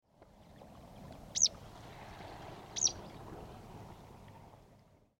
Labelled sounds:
Citrine Wagtail (Motacilla citreola)
- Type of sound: call
- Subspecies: citreola
- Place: Mankhan, Khovd, Mongolia
- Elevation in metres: 1300
- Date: 2022-09-01 07:00